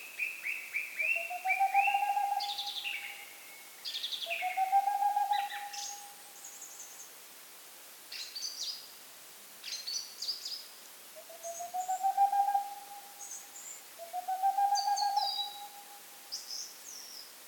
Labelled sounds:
Boreal Owl (Aegolius funereus)
- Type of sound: song